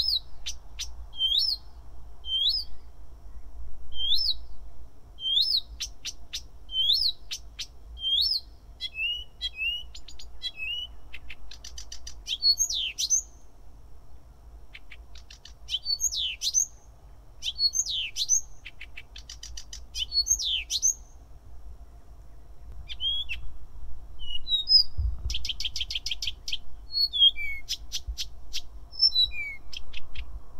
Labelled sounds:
Blyth's Reed Warbler (Acrocephalus dumetorum)